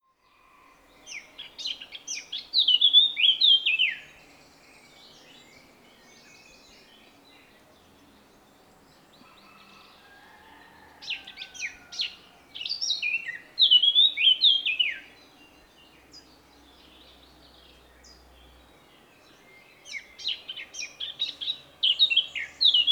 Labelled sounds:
Eurasian Blackcap (Sylvia atricapilla)
- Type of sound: song
- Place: Ain Draham, Jendouba, Tunisia
- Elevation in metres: 600
- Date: 2015-05-12 06:30